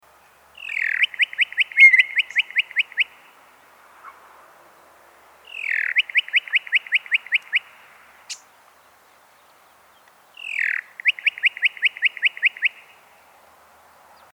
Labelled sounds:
Bokmakierie (Telophorus zeylonus)
- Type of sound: song
- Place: Springbok (watertank trail), Northern Cape, South Africa
- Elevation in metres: 1000
- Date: 2017-09-13